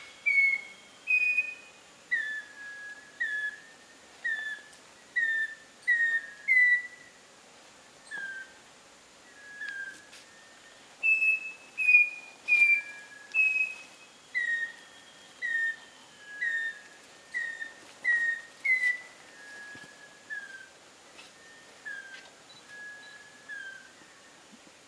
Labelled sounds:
Southern Nightingale-Wren (Microcerculus marginatus)
- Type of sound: song